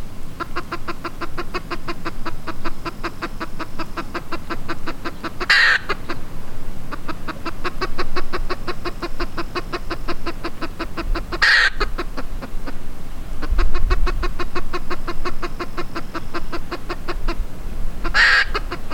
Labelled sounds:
Red Junglefowl (Gallus gallus)
- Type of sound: call